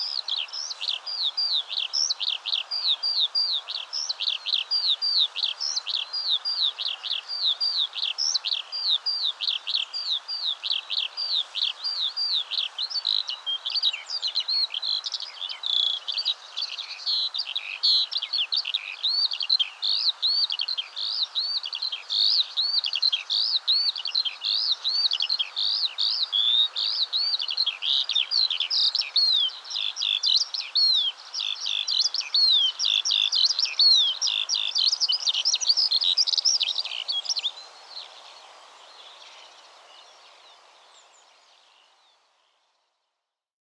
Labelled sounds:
Eurasian Skylark (Alauda arvensis)
- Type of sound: song